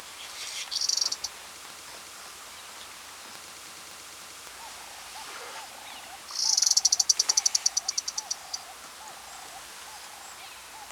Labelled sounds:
Yellow-crowned Bishop (Euplectes afer)
- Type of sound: flight call, song
- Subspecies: taha
- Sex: male
- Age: adult
- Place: Hyena Dam, Nairobi National Park, Nairobi County, Kenya
- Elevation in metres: 1700
- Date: 2023-06-20 09:31
- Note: Bird in full breeding plumage displaying along a reed bed by a small dam. Same bird as XC810348. Short burst of song from perch and longer continuous song during short display flight. Recording amplified and high pass filter applied using Audacity